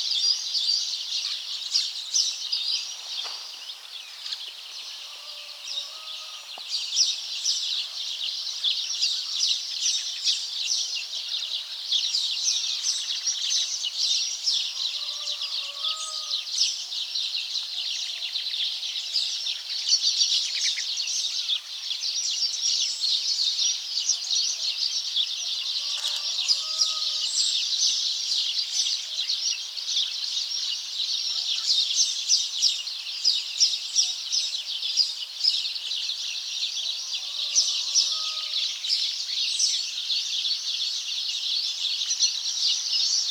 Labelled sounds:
Spanish Sparrow (Passer hispaniolensis)